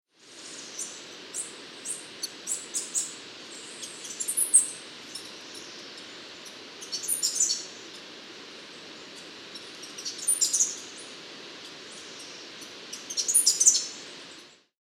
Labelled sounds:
Common Bush Tanager (Chlorospingus flavopectus)
- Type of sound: call
- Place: Tapantí NP, Cartago, Costa Rica
- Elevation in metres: 1250
- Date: 2010-03-16 08:55